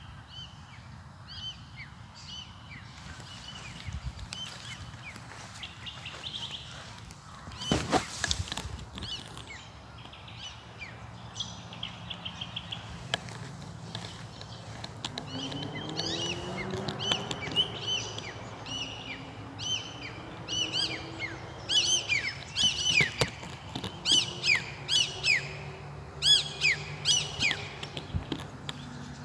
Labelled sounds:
Pacific Baza (Aviceda subcristata)
- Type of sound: call
- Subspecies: subcristata
- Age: adult
- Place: Aspley, Brisbane City, Queensland, Australia
- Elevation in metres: 30
- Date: 2020-06-21 09:18
- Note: calls made by two birds, probably a pair, while travelling through area; begins faint but volume increasing as they go overhead